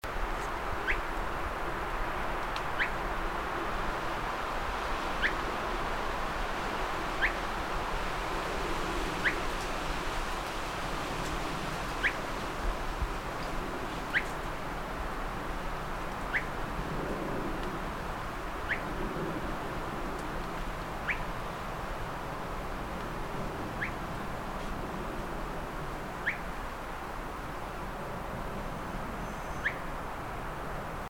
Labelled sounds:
Swainson's Thrush (Catharus ustulatus)
- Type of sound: call
- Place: Rocky Point Bird Observatory, Metchosin, Vancouver Island, BC, Canada
- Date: 2012-08-08 11:35